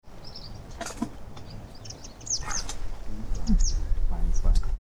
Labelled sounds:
Citrine Wagtail (Motacilla citreola)
- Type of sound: call, flight call
- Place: Salakee Farm/Porth Hellick, St Mary's, Isles of Scilly, England, United Kingdom
- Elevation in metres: 10
- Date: 2019-10-21 15:30
- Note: Three calls from 0:02. Well observed and photographed 1 c.y bird, occasionally uttering flava-type calls as well